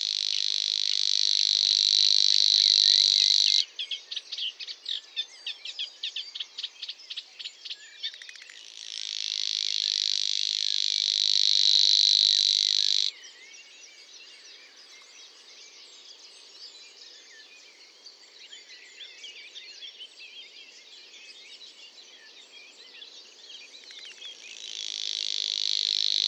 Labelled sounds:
Savi's Warbler (Locustella luscinioides)